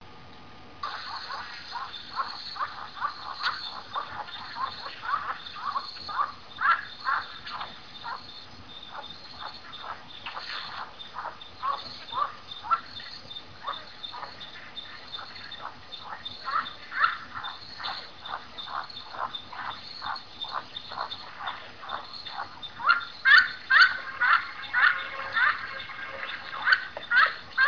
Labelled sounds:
Groove-billed Toucanet (Aulacorhynchus sulcatus)
- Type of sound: song
- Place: Henry Pittier NP - Rancho Grande area, Venezuela
- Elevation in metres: 1000